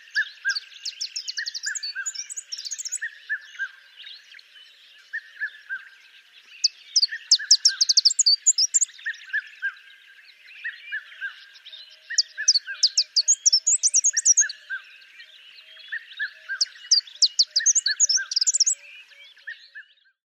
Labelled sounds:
Purple-banded Sunbird (Cinnyris bifasciatus)
- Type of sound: song